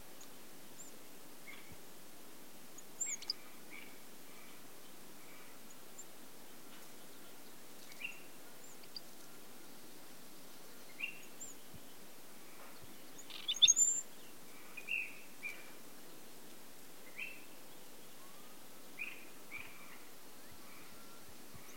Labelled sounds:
Black-throated Sparrow (Amphispiza bilineata)
- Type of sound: song